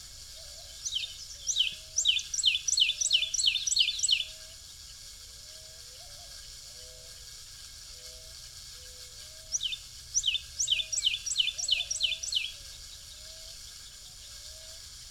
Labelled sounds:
Northern Cardinal (Cardinalis cardinalis)
- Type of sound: song
- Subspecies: affinis
- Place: Topolobampo, Ahome, Sinaloa, Mexico
- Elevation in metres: 0
- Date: 2019-07-07 09:00
- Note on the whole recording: wildtronics mono amplified Tascam DR05 Interferences with High power lines